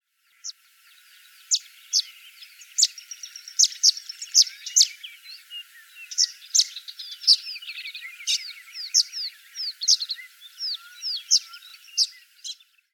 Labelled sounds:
Scaly-feathered Weaver (Sporopipes squamifrons)
- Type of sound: call
- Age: adult
- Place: City of Matlosana (near Klerksdorp), Southern DC, North West, South Africa
- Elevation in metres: 1400
- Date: 2020-12-30 06:30
- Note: Perched on fence next to road